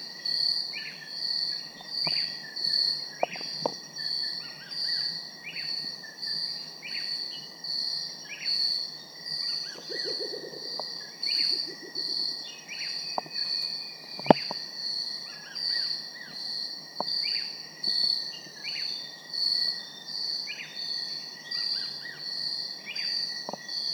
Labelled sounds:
Tawny-browed Owl (Pulsatrix koeniswaldiana)